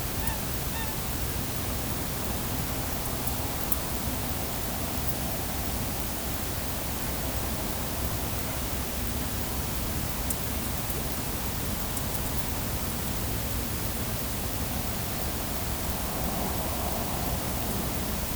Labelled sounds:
Eurasian Coot (Fulica atra)